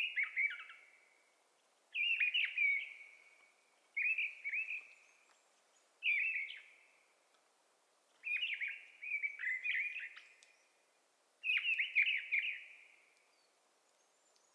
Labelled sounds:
Mistle Thrush (Turdus viscivorus)
- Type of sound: song